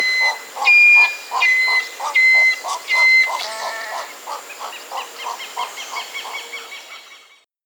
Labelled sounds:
Whistling Heron (Syrigma sibilatrix)
- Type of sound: call
- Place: Mana Dulce, Cundinamarca, Colombia
- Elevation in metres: 380
- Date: 2020-06-22 08:00